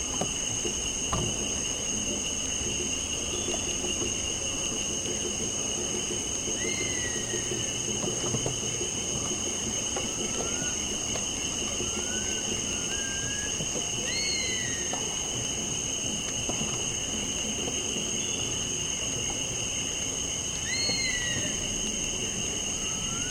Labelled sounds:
European Honey Buzzard (Pernis apivorus)
- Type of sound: call